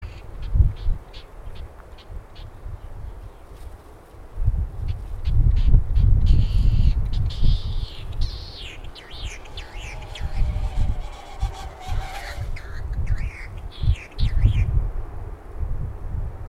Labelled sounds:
Latham's Snipe (Gallinago hardwickii)
- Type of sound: flight call
- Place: selo Gornoye, ostrov Iturup, Sakhalinskaya oblast', Russian Federation
- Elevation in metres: 90
- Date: 2017-05-05 02:00
- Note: Clear weather; moonlight; wind is moderate; the manual lamp was used